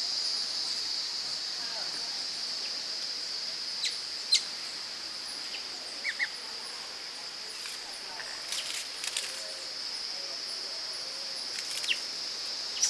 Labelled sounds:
Rufous-margined Antwren (Herpsilochmus rufimarginatus)